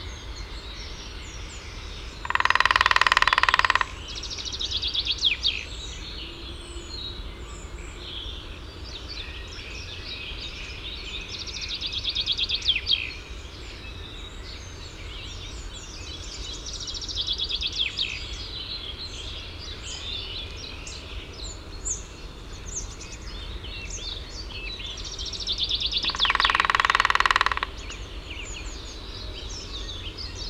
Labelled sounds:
Lesser Spotted Woodpecker (Dryobates minor)
- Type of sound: drumming